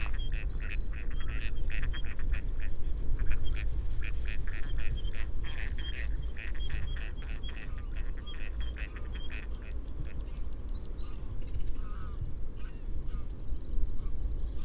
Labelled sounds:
Gadwall (Mareca strepera)
- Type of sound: flight call
- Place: Ireland (near Cahore Point), Wexford, County Wexford, Ireland
- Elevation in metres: 10
- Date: 2021-04-27 18:00
- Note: Small flock